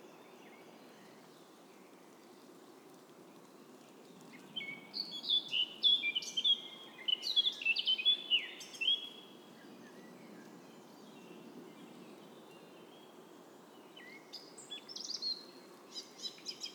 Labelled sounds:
Eurasian Blackcap (Sylvia atricapilla)